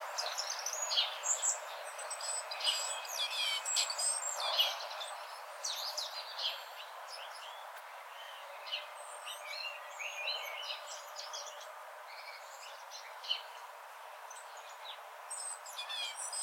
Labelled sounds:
Great Tit (Parus major)
- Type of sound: song
- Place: Augsburg, Vogelmauer 13, Germany
- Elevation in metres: 480
- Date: 2015-03-24 10:00
- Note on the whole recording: " antagonistic song made by male P. major" --- In my backhouse - neighberhoods garden